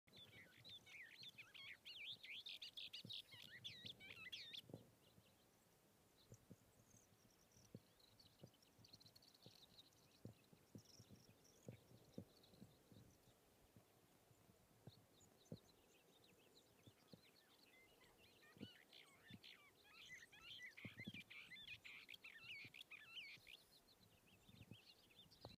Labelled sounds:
Bendire's Thrasher (Toxostoma bendirei)
- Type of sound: song
- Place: Toltec Hwy, Pinal County, Arizona, United States
- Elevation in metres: 480
- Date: 2016-02-27 07:00